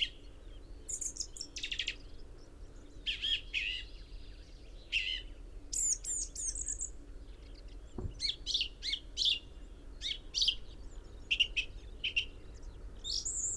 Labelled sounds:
Song Thrush (Turdus philomelos)
- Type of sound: song